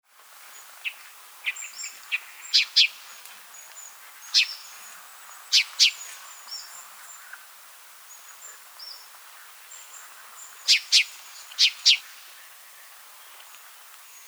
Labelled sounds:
Rwenzori Double-collared Sunbird (Cinnyris stuhlmanni)
- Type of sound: alarm call, call
- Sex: male
- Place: Mgahinga National Park, Kisoro, Uganda
- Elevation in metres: 2400
- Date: 2015-02-24 10:31
- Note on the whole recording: One agitated male at low height. Habitat: secondary growth forest